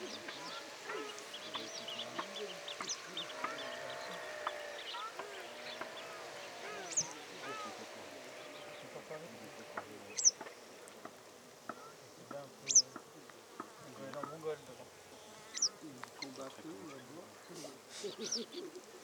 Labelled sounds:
Western Yellow Wagtail (Motacilla flava)
- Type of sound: flight call
- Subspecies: leucocephala
- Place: Durgun, Khovd, Mongolia
- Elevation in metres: 1200
- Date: 2022-09-03 09:00